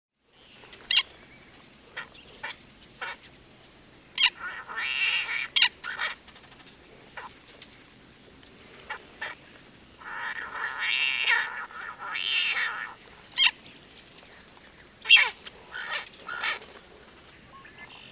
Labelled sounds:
Tricolored Blackbird (Agelaius tricolor)
- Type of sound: song
- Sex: male
- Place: Panoche Rd, (near Paicines), San Benito County, California, United States
- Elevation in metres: 280
- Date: 2017-01-25 12:13
- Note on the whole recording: singing from fence near its large Tricolored Blackbird flock in field